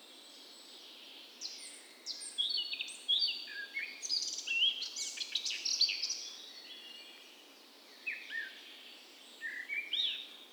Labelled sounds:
Eurasian Blackcap (Sylvia atricapilla)